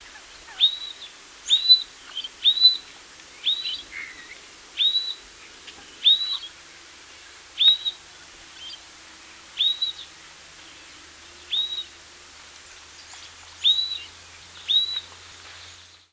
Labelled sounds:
Beautiful Firetail (Stagonopleura bella)
- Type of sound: call, song
- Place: Royal National Park, New South Wales, Australia
- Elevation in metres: 40
- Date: 2017-04-23 08:00